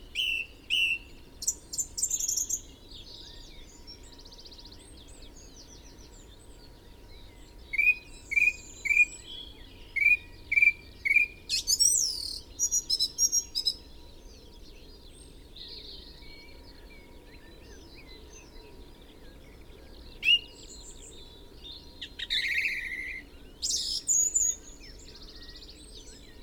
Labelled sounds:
Song Thrush (Turdus philomelos)
- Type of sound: song